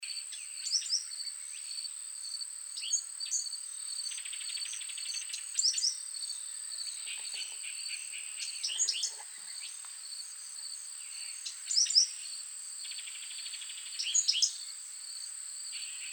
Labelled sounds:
Five-striped Sparrow (Amphispizopsis quinquestriata)
- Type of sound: song
- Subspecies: septentrionalis
- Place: Road to Santa Rosa at km 243 on Hwy 16, Sonora, Mexico
- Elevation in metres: 900
- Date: 2013-08-17 07:16
- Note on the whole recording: Individual No 1, 2nd recording of it of two